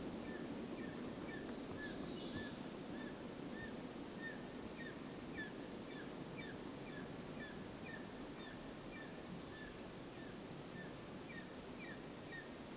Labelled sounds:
Short-toed Snake Eagle (Circaetus gallicus)
- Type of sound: flight call
- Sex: female
- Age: adult
- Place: Arrondissement d'Angoulême (near Bors), Charente, Nouvelle-Aquitaine, France
- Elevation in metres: 130
- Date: 2022-07-11 13:30